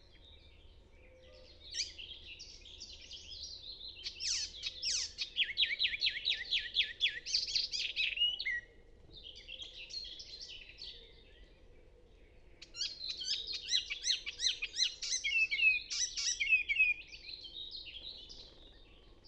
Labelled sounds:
Icterine Warbler (Hippolais icterina)